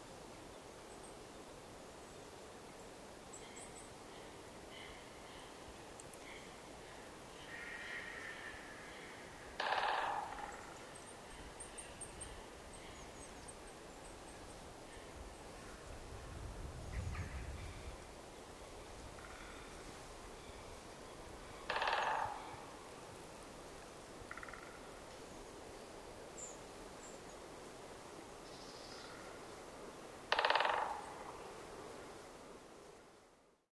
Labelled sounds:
Great Spotted Woodpecker (Dendrocopos major)
- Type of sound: drumming